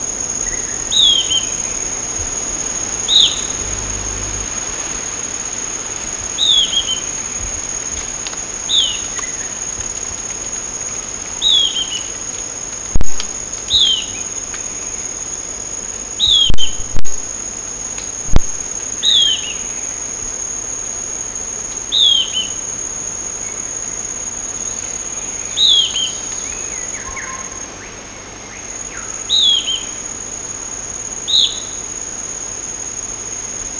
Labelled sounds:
Euler's Flycatcher (Lathrotriccus euleri)
- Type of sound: call
- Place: Noel Kempff Mercado National Park, Huanchaca Dos, Bolivia
- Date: 2002-11-17 06:20
- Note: Perch height 3 m. Distance to mike: 8 m. long series of call/songs. Habitat: Evergreen lowland forest, Gallery forest. Ref: NKM08B602